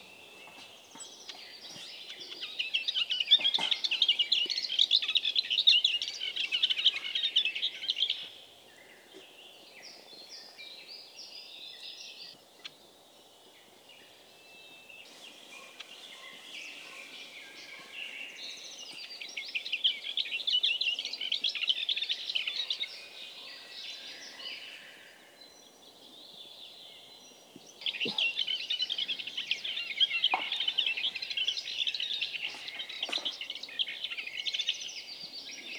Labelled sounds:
Booted Warbler (Iduna caligata)
- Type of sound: call, song
- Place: Gorod Severoural'sk, Sverdlovskaya oblast', Russian Federation
- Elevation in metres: 300
- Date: 2018-06-11 06:30